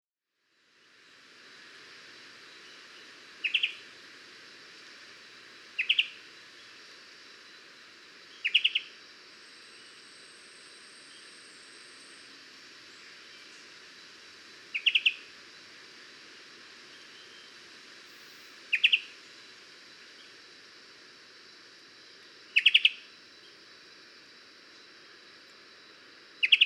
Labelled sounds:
Tooth-billed Tanager (Piranga lutea)
- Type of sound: call
- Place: Las Heliconias Lodge, Alajuela, Costa Rica
- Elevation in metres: 800
- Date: 2010-03-25 11:50